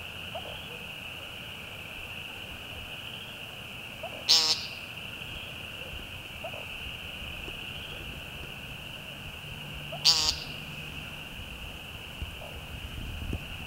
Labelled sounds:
American Woodcock (Scolopax minor)
- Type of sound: song